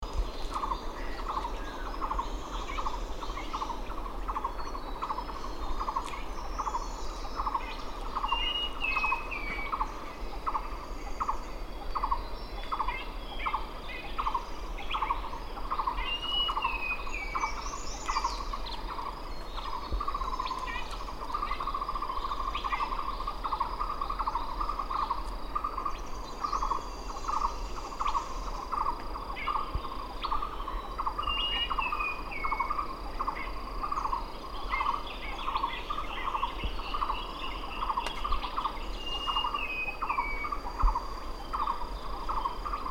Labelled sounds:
Snowy-throated Babbler (Stachyris oglei)
- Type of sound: song
- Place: Arunachal Pradesh, India
- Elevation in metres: 380
- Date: 2015-03-13 05:49
- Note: no filtering